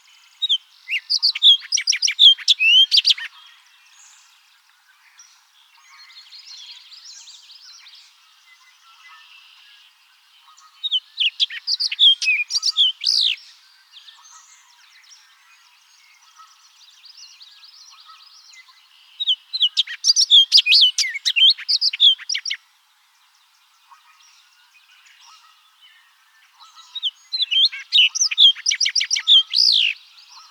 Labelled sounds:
Orchard Oriole (Icterus spurius)
- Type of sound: song
- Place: Vernon Marsh, Waukesha County, Wisconsin, United States
- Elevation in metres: 270
- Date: 2010-05-22 10:00